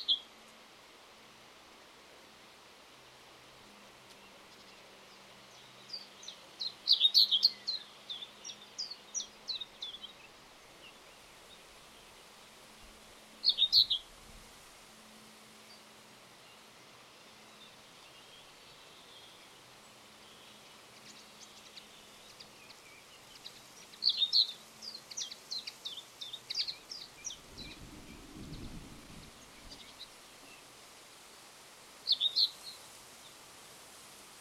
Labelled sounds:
Common Whitethroat (Curruca communis)
- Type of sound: song